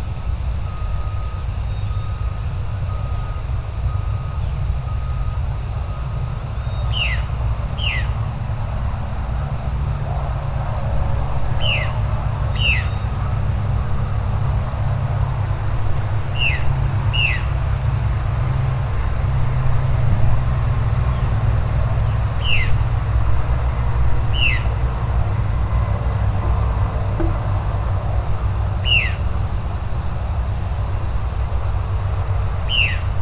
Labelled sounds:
Violaceous Jay (Cyanocorax violaceus)
- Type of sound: song